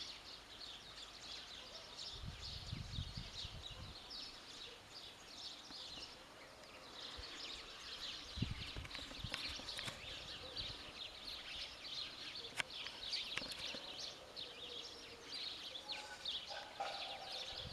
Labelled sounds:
Eurasian Tree Sparrow (Passer montanus)